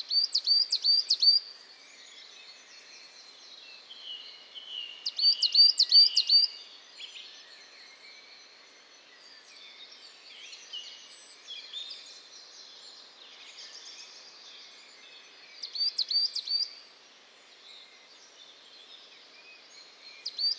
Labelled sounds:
Coal Tit (Periparus ater)